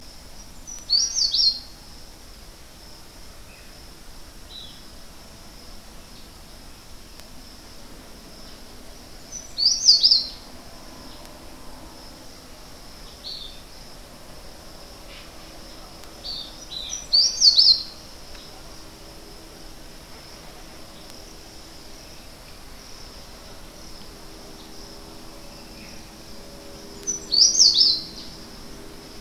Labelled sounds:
Mangrove Warbler (Setophaga petechia)
- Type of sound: song
- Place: Morrocoy NP, Falcon, Venezuela
- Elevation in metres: 0
- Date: 2000-08-08 07:00
- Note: ID certainty 100%. (Archiv. tape 116 side A track 5 seq. A)